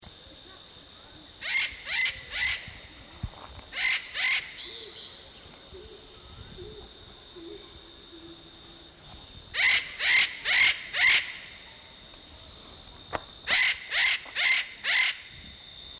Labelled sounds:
Eclectus Parrot (Eclectus roratus)
- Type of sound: call
- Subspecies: polychloros
- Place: Boys Town Road, Kiunga, Western Province, Papua New Guinea
- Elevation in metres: 60
- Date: 1996-08-04